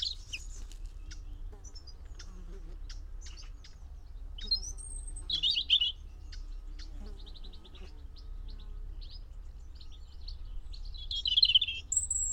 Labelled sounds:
European Robin (Erithacus rubecula)
- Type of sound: song